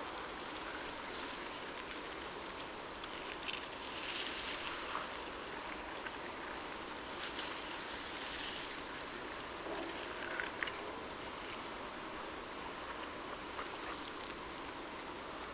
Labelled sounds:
Smew (Mergellus albellus)
- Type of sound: alarm call